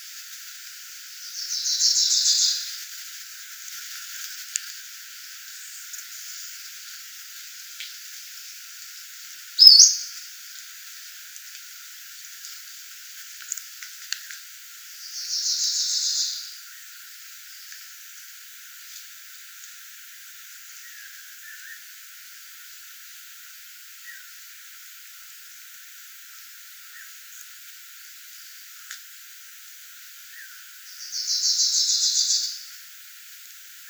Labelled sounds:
Wilson's Warbler (Cardellina pusilla)
- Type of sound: song
- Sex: male
- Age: adult
- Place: Elk Creek Ridge Road South Side, Bridge, Coos County, Oregon, United States
- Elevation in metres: 320
- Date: 2021-05-19 11:08